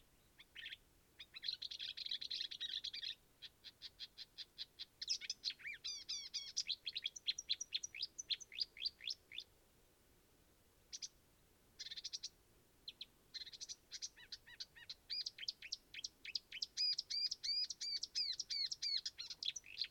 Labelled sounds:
Marsh Warbler (Acrocephalus palustris)
- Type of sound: song